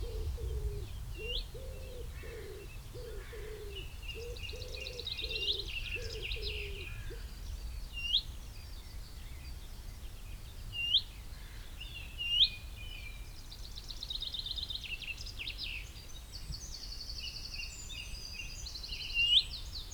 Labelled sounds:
Willow Warbler (Phylloscopus trochilus)
- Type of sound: call
- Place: Ryedale District (near West Lutton), North Yorkshire, England, United Kingdom
- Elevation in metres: 100
- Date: 2016-06-23 06:25